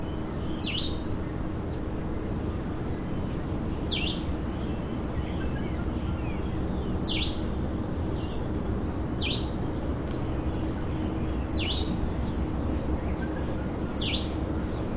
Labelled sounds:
Chivi Vireo (Vireo chivi)
- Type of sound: call
- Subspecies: griseobarbatus
- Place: Bosque Protector Cerro Blanco, Guayaquil, Guayas, Ecuador
- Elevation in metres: 50
- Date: 2020-02-14 07:35